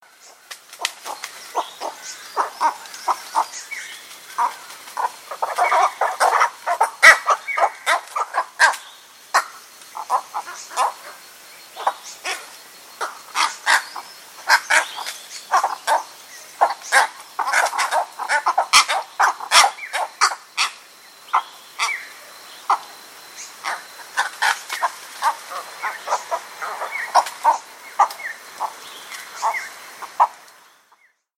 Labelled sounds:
Western Cattle Egret (Bubulcus ibis)
- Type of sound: call
- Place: Port Alfred, Eastern Cape, South Africa
- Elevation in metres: 0
- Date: 2017-05-13 16:45
- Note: Birds coming in to roost in trees alongside pond